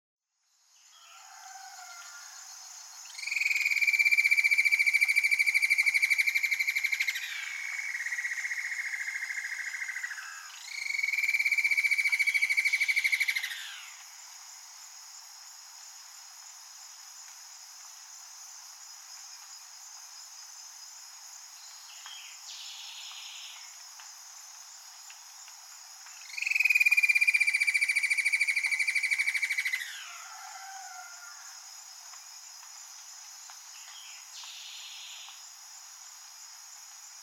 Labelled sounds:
Cinnamon-throated Woodcreeper (Dendrexetastes rufigula)
- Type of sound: song
- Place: Angoulème, Mana, French Guiana
- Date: 2010-06-11 06:07